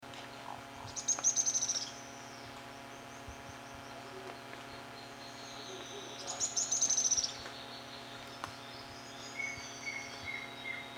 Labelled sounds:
Pallid Spinetail (Cranioleuca pallida)
- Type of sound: song
- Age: adult
- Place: São José dos Campos, São Paulo, Brazil
- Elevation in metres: 750
- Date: 2020-06-02 07:00